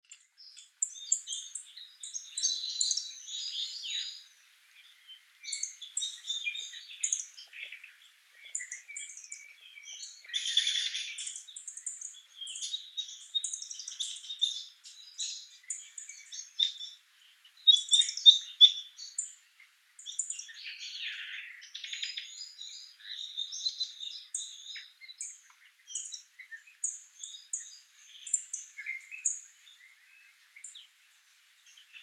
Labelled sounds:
Yellow-throated Bunting (Emberiza elegans)
- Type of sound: call
- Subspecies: elegans
- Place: Xisha Wetland, Chongming, Shanghai, China
- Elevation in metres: 0
- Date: 2021-02-06 13:00